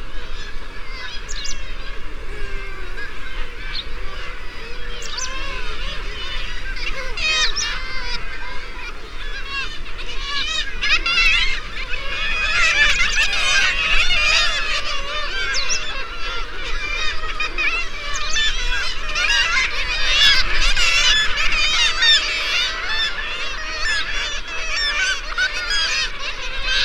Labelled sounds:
Black-legged Kittiwake (Rissa tridactyla)